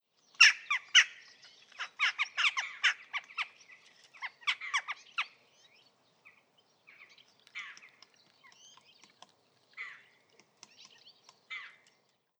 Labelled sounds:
Western Jackdaw (Coloeus monedula)
- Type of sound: call
- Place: Umeå stad, Västerbottens län, Sweden
- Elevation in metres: 10
- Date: 2022-02-23 12:00